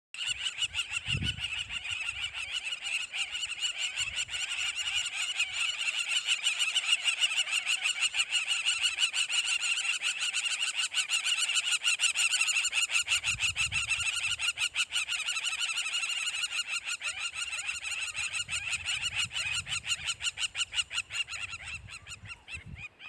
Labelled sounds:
Crowned Lapwing (Vanellus coronatus)
- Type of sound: call, mobbing call
- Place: kwakilusu, oloitoktok, Kenya
- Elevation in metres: 1400
- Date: 2020-06-14 17:03
- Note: several birds trying to attack me when i was walking towards their nest in an open field with short couch grasses